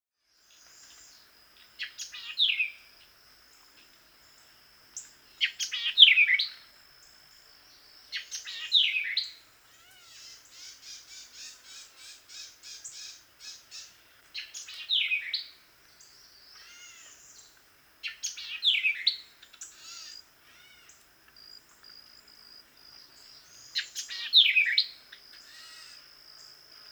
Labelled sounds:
White-eyed Vireo (Vireo griseus)
- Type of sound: call, song
- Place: Three Lakes WMA, near Lake Marian, Osceola County, Florida, United States
- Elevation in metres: 20
- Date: 2014-04-22 10:55